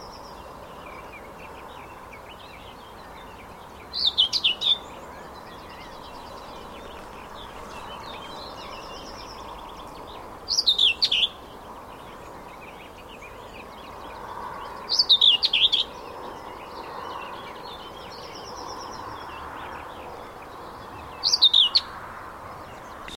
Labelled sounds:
Common Whitethroat (Curruca communis)
- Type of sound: song